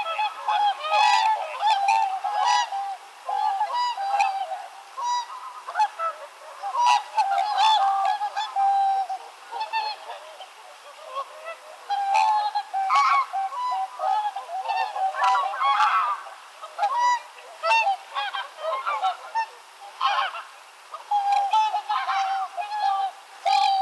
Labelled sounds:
Whooper Swan (Cygnus cygnus)